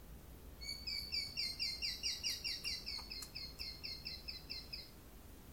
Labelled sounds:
Sharp-shinned Hawk (Accipiter striatus)
- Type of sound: call
- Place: Jundiaí, São Paulo, Brazil
- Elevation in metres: 1000
- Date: 2019-05-20 08:30